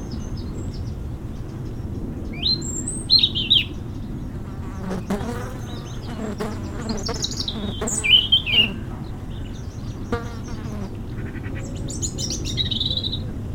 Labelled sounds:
European Robin (Erithacus rubecula)